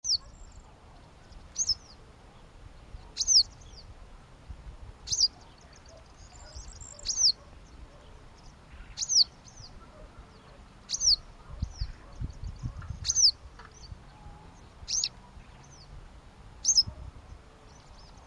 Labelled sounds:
Western Yellow Wagtail (Motacilla flava)
- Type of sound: call
- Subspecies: flava
- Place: Toky, Pidvolochys'kyi district, Ternopil's'ka oblast, Ukraine
- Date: 2013-07-01